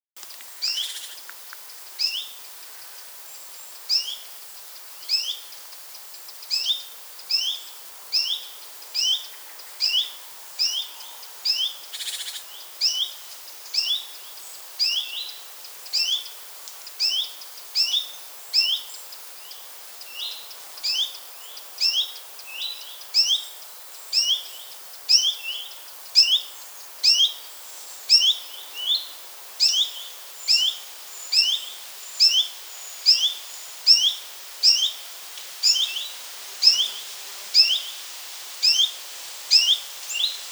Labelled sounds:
Common Chiffchaff (Phylloscopus collybita)
- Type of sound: call, song
- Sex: female, male
- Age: juvenile
- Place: forest near Hofstetten, Landsberg/Lech, Oberbayern, Bayern, Germany
- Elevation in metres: 650
- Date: 2015-07-20 07:46
- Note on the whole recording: a family group of at least 4, probably more young and adult Chiffchaffs, moving slowly across lower trees